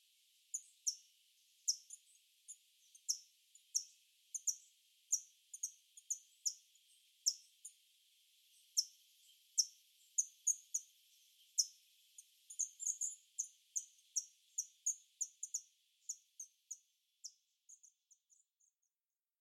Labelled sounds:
Paradise Tanager (Tangara chilensis)
- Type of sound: call